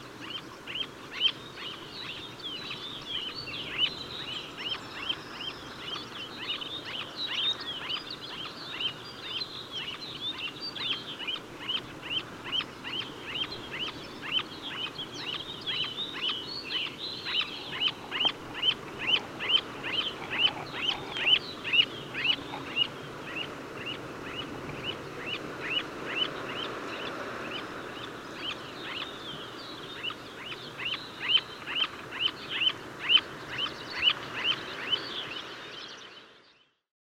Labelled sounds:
Semipalmated Plover (Charadrius semipalmatus)
- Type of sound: song